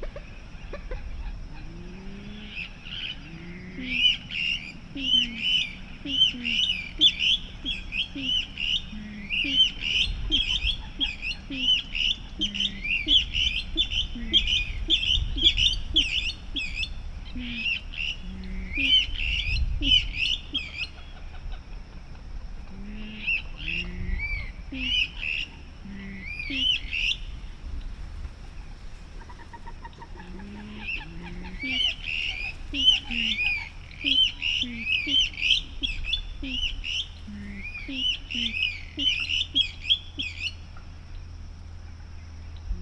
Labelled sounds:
Plumbeous Rail (Pardirallus sanguinolentus)